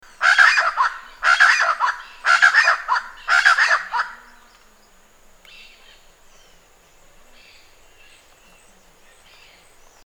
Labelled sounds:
Buff-browed Chachalaca (Ortalis superciliaris)
- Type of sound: canto
- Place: Hotel Fazenda Sete Cidades, Brasileira-PI, Piauí, Brazil
- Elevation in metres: 220
- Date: 2014-07-12 16:25
- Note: habitat:Cerradão; recorder:Sony PCM-M10; microphone:Sennheiser ME-066; weather:Nublado